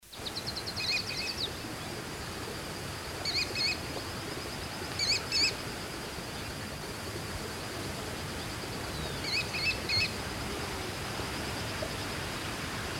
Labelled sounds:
American Kestrel (Falco sparverius)
- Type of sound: flight call
- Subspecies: peruvianus
- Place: Azuay: upper Yunguilla Valley, Ecuador
- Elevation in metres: 1780
- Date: 2004-03-01 08:15